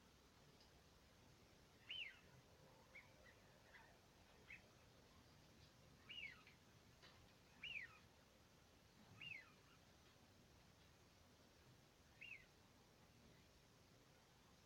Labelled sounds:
Eurasian Wigeon (Mareca penelope)
- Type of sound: call, flight call, nocturnal flight call
- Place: Leeuwarden, Leeuwarden, Friesland, Netherlands
- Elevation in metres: 0
- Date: 2020-11-28 3:51